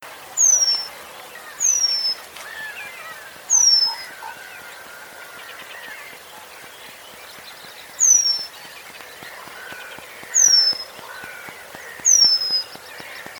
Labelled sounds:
Eurasian Penduline Tit (Remiz pendulinus)
- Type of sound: call
- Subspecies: pendulinus
- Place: Kuligow, Mazowieckie region, Poland
- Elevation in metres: 60
- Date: 2009-04-05